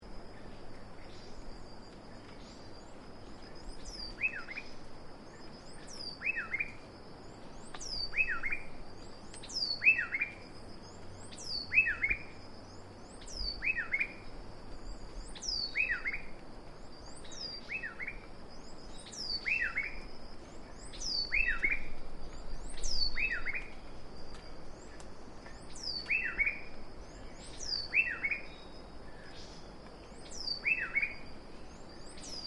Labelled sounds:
Grey-breasted Wood Wren (Henicorhina leucophrys)
- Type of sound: song
- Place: Mindo, Pichincha, Ecuador
- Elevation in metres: 1200
- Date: 2011-04-19 08:24
- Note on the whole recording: extended cut of repeated song fragments. From same recording session as XC118082. Different individual, however